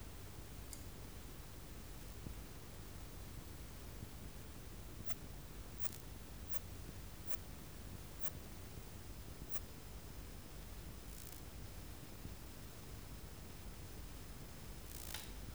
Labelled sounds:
Conocephalus kisi
- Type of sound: calling song
- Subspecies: kisi
- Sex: male
- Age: adult
- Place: Preveza, Neochori near Nikopolis, Greece
- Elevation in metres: 2
- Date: 1986-07-15
- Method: studio recording
- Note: Filename: coki8624_125.wav; light: position-detection lamp; tape no.: R86-4